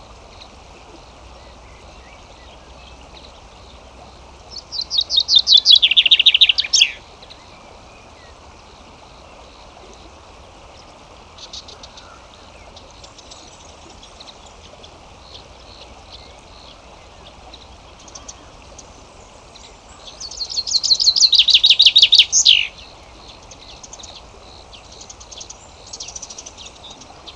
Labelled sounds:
Common Chaffinch (Fringilla coelebs)
- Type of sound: song